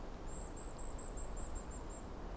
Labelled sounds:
European Crested Tit (Lophophanes cristatus)
- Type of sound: song
- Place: Bezdonių seniūnija (near Miškonys), Vilnius district municipality, Vilnius County, Lithuania
- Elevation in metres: 150
- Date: 2013-09-07 13:30
- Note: Some bits from the recording edited to shorten long spaces and very noisy parts. Recorded with DVR Olympus DN650. Bird was seen later after recording already had finished